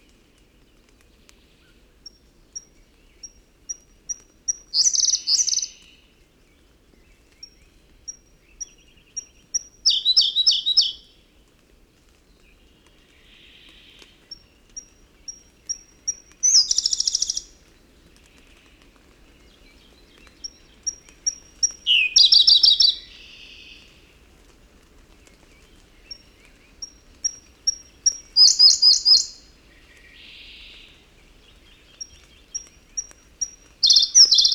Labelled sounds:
Siberian Blue Robin (Larvivora cyane)
- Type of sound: song